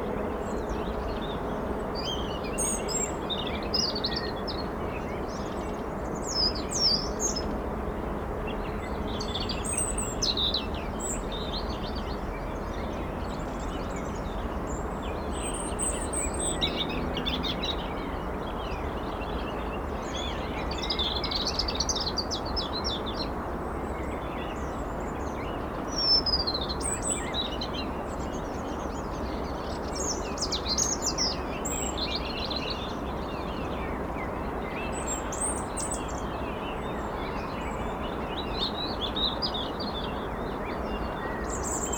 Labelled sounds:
European Robin (Erithacus rubecula)
- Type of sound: song